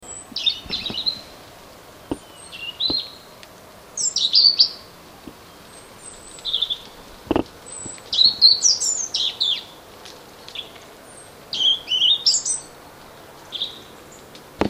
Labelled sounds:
European Robin (Erithacus rubecula)
- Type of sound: song
- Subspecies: rubecula
- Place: Biscarrosse, Landes, Aquitaine, France
- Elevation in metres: 20
- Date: 2013-10-11 12:00
- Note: Bird singing loudly in aquatic vegetation near a stream between two lakes. This is usually the location where we can hear the Cetti's Warbler, but I am not able to recognize its typical song, and the motif appears something different. Other bird species are present such as Great Tit, Blue Tit, Melodious Warbler and European Robin, and probably some others hidden among the foliage. Some help is needed please. Thank you